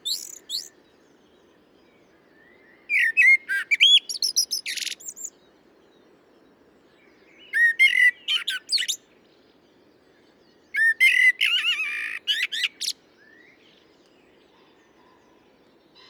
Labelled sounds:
Common Blackbird (Turdus merula)
- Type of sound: song